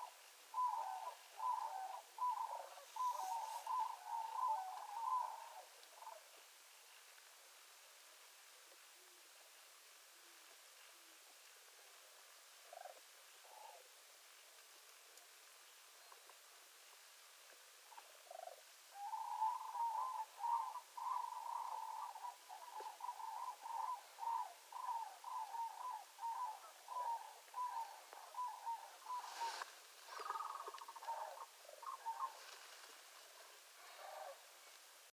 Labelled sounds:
Sandhill Crane (Antigone canadensis)
- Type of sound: call